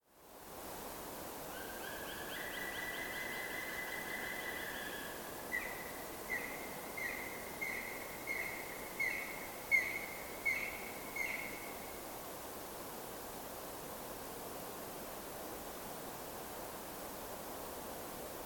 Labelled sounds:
Black Woodpecker (Dryocopus martius)
- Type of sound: call, song
- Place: Ruoni, Nousiainen, Southwest Finland, Finland
- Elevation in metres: 60
- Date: 2020-03-19 18:30